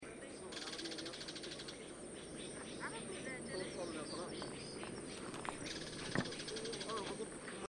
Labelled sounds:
Grey-headed Kingfisher (Halcyon leucocephala)
- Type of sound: call
- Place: رجال المع, Ragal Almaa, Aseer Province, Saudi Arabia
- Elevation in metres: 950
- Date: 2022-08-21 15:30